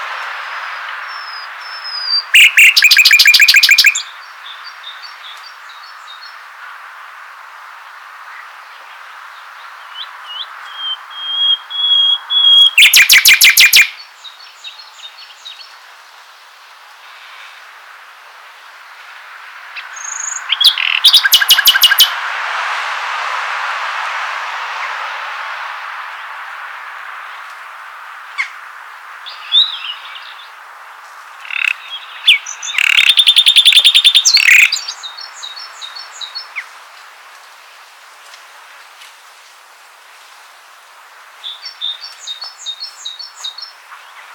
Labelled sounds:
Common Nightingale (Luscinia megarhynchos)
- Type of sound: song